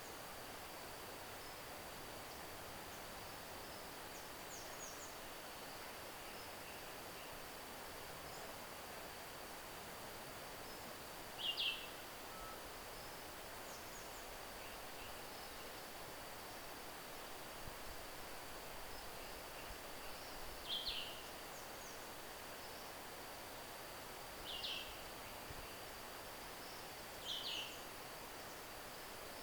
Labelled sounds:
Chivi Vireo (Vireo chivi)
- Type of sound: song